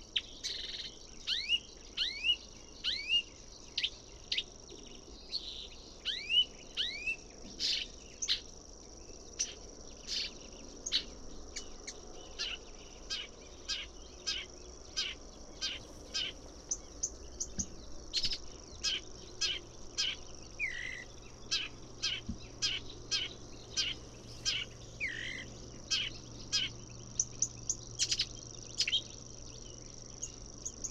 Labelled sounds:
Marsh Warbler (Acrocephalus palustris)